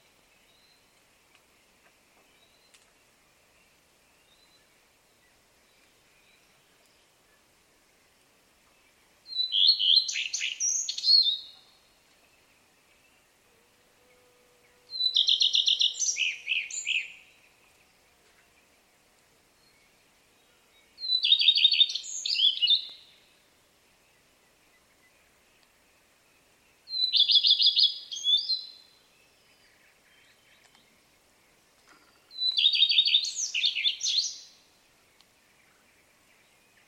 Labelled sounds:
Common Redstart (Phoenicurus phoenicurus)
- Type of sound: song